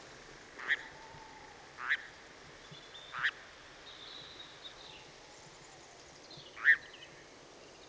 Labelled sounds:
European Nightjar (Caprimulgus europaeus)
- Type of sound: call, flight call
- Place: Rochefort-en-Yvelines, Yvelines, Île-de-France, France
- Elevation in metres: 110
- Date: 2020-05-16 21:00